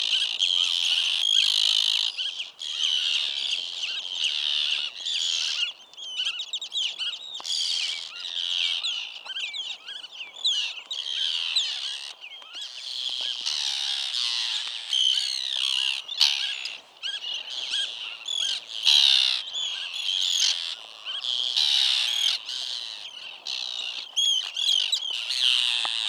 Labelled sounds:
Arctic Tern (Sterna paradisaea)
- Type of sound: alarm call, call, flight call
- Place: Rif, Iceland
- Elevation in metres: 10
- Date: 2018-07-17 18:00